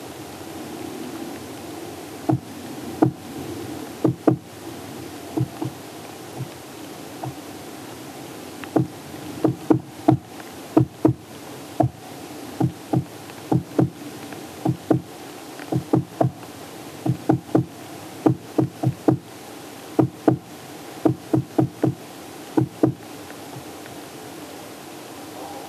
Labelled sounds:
Black Woodpecker (Dryocopus martius)
- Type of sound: drumming
- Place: Augsburg, Bavarian Swabia, Bavaria, Germany
- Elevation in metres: 500
- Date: 2015-11-26 08:30